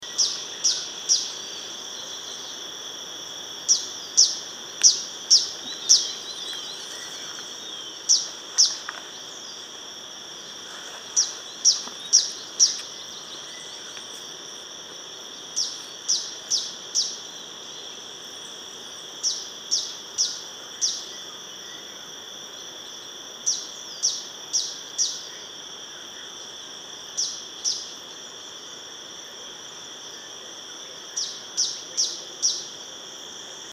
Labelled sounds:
Brown Violetear (Colibri delphinae)
- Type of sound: song
- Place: Reserva Natural Bellavista, Ambala, Ibagué, Tolima, Colombia
- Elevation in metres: 1700
- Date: 2017-07-28 14:55